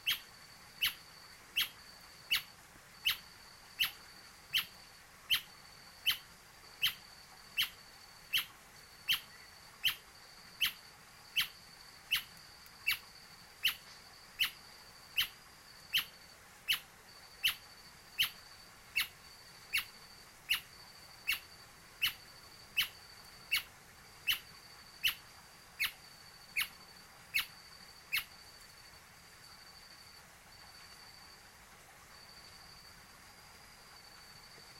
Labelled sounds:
Brasilia Tapaculo (Scytalopus novacapitalis)
- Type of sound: song